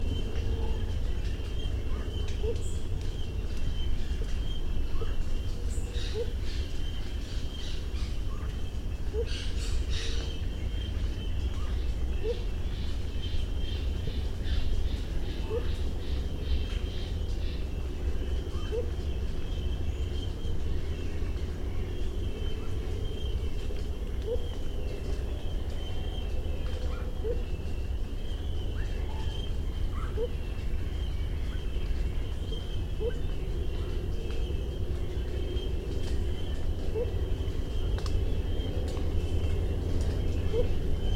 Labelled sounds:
Lesson's Motmot (Momotus lessonii)
- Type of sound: call
- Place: Ixhuatlan del Sureste, Veracruz, Mexico
- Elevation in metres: 30
- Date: 2015-08-01 09:00